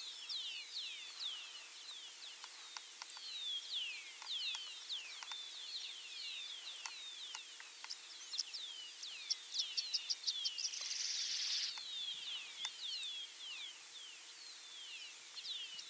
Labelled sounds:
Peruvian Pipit (Anthus peruvianus)